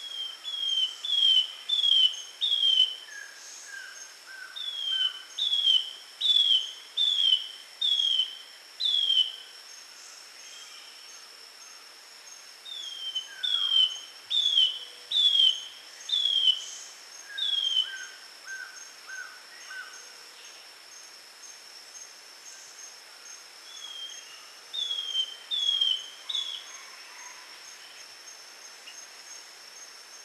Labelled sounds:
Alagoas Antwren (Myrmotherula snowi)